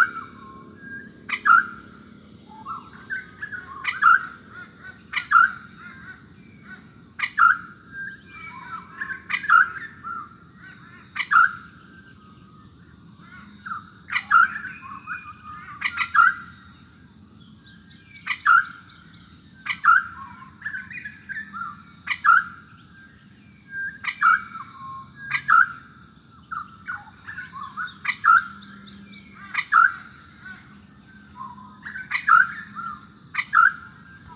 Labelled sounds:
Noisy Friarbird (Philemon corniculatus)
- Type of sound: dawn song